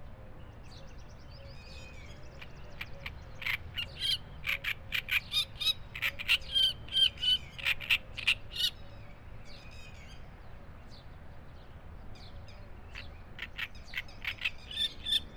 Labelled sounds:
Great Reed Warbler (Acrocephalus arundinaceus)
- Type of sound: song